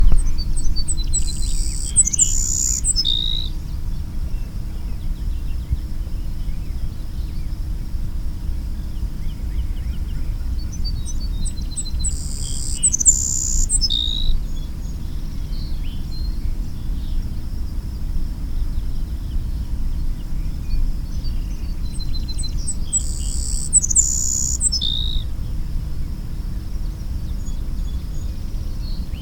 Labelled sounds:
Savannah Sparrow (Passerculus sandwichensis)
- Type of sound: song
- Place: Michigan, Macomb County, United States
- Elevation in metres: 250
- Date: 2008-06-11